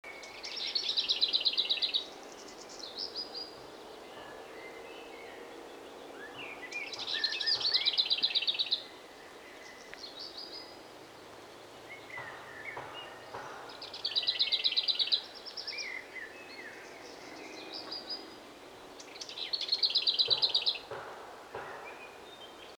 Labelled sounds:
Lesser Whitethroat (Curruca curruca)
- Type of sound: song
- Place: Inowłódz, Dolina Pilicy, Poland
- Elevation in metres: 180
- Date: 2012-06-09 12:50